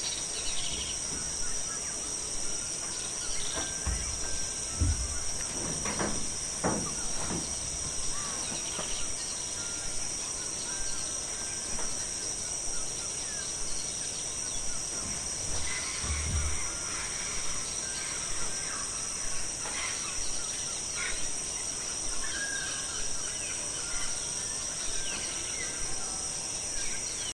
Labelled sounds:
Grey Parrot (Psittacus erithacus)
- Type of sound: song